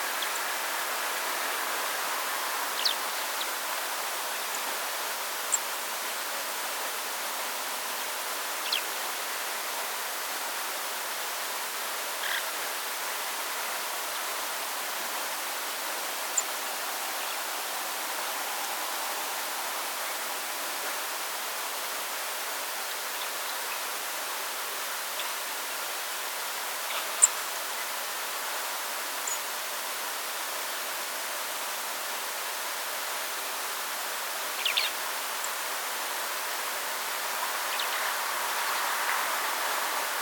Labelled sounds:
Eurasian Skylark (Alauda arvensis)
- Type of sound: nocturnal flight call